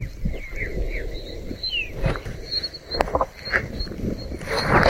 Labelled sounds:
Dwarf Tinamou (Taoniscus nanus)
- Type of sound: call
- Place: Cristalina, Goiás, Brazil
- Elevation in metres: 1200
- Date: 2015-11-02 06:00
- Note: Área de campo limpo próximo á veredas com palmeira ( Mauritia flexuosa) chuva constante e branda. Resposta ao playback - vocalização vinda de um aglomerado de capim-gordura